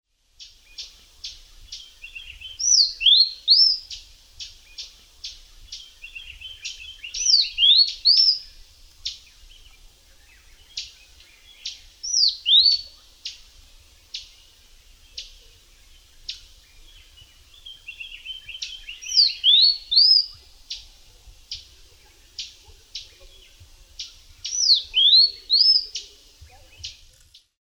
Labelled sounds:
Evergreen Forest Warbler (Bradypterus lopezi)
- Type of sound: song
- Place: Luwalo-area, Ndundulu forest, Udzungwa Mts., Tanzania
- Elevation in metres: 1600
- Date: 2011-10-29 17:58
- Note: Habitat: highland forest